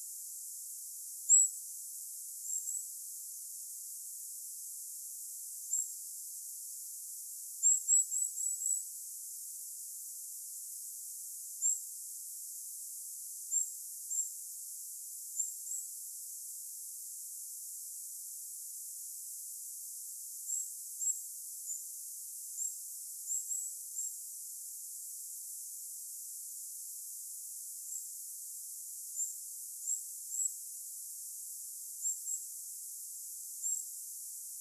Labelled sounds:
Goldcrest (Regulus regulus)
- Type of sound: call